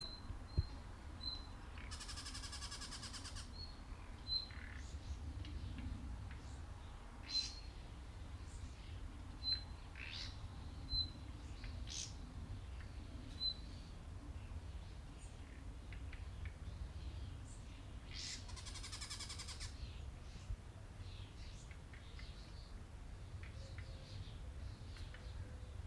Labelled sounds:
Common Nightingale (Luscinia megarhynchos)
- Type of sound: call
- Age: adult
- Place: Eğirdir, Eğirdir, Isparta, Turkey
- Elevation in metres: 900
- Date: 2021-07-18 07:08
- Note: As far as I could see, the adults took care of the juveniles that had left the nest